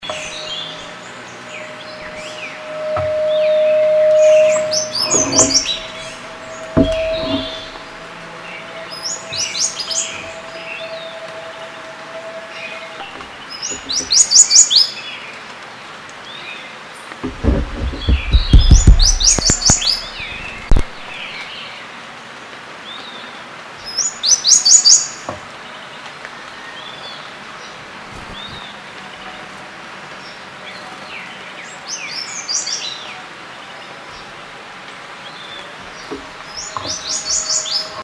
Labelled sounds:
Dusky-headed Brushfinch (Atlapetes fuscoolivaceus)
- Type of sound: call
- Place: PNN Cueva de los Guácharos, Acevedo, Huila, Colombia
- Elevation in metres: 2000
- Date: 2013-11-02 06:30